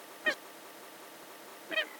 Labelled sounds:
Red-knobbed Coot (Fulica cristata)
- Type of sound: call, flight call
- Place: Ngorongoro, Arusha Region, Tanzania
- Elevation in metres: 1700
- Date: 2018-06-10 11:30